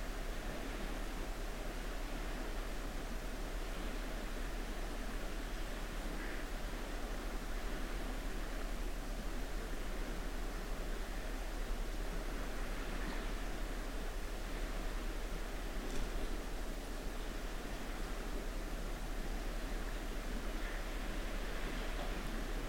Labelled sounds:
Black Grouse (Lyrurus tetrix)